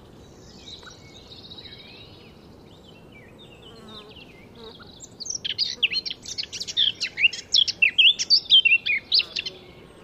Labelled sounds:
Eurasian Blackcap (Sylvia atricapilla)
- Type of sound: song